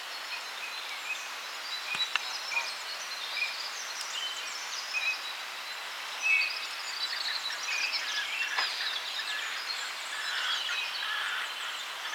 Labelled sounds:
Eurasian Teal (Anas crecca)
- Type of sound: song
- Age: adult
- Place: Rheinisch-Bergischer Kreis, Diepentalsperre, Germany
- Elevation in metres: 110
- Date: 2024-02-22 10:41